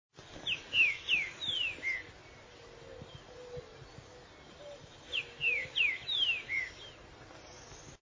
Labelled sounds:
Green-winged Saltator (Saltator similis)
- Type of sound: song
- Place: Parque P. Iberá, Mercedes Department, Corrientes, Argentina
- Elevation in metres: 70
- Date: 2000-10-22 17:30